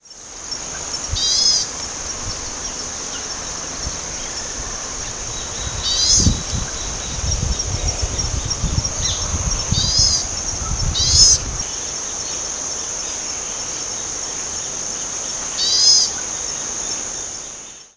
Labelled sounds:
Masked Gnatcatcher (Polioptila dumicola)
- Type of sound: song
- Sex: male
- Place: Laguna del Diario, Maldonado, Uruguay
- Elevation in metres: 5
- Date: 2013-04-19 09:30